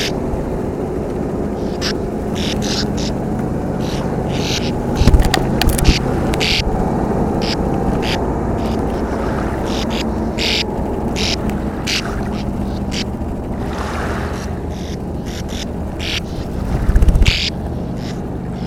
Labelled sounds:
Sand Martin (Riparia riparia)